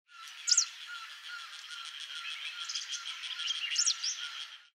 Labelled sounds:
Greenish Warbler (Phylloscopus trochiloides)
- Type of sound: call
- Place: Sattal, Nainital, Uttarakhand, India
- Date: 2019-04-14 07:00